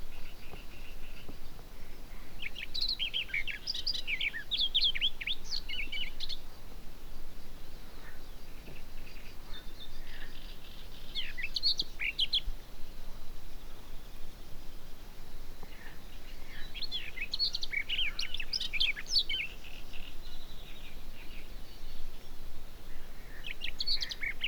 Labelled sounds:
Barred Warbler (Curruca nisoria)
- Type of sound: song